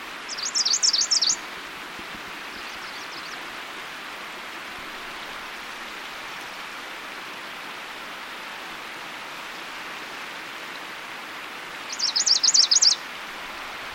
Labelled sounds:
Greenish Warbler (Phylloscopus trochiloides)
- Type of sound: song
- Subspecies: obscuratus
- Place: Bei Zha Forest Reserve, Qinghai, China
- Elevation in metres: 4000
- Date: 2014-07-08 12:30